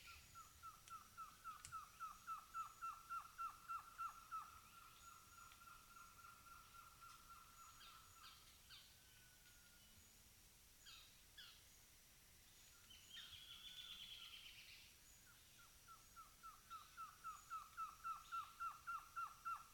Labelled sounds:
Green-backed Trogon (Trogon viridis)